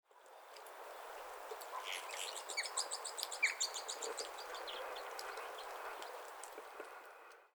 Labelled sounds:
Red Crossbill (Loxia curvirostra)
- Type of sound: call, aggression call, excitement call
- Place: Gmina Lipowiec Kościelny, mławski, mazowieckie, Poland
- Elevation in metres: 160
- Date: 2014-02-06 11:30